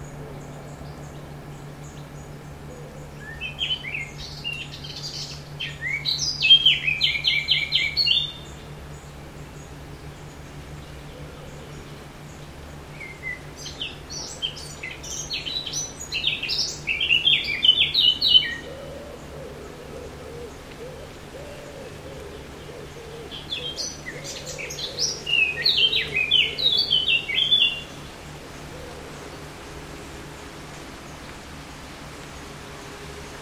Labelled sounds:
Eurasian Blackcap (Sylvia atricapilla)
- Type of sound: song